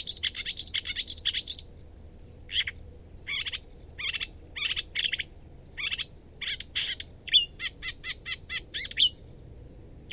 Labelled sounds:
Marsh Warbler (Acrocephalus palustris)
- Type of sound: song